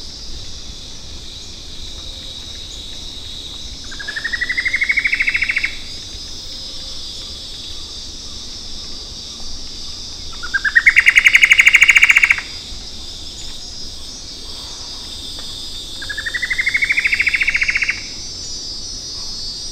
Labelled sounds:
Plumbeous Antbird (Myrmelastes hyperythrus)
- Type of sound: song